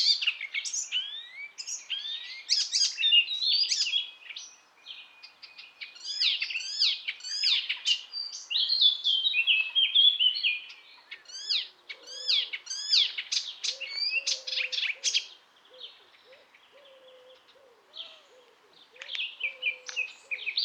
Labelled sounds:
Icterine Warbler (Hippolais icterina)
- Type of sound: song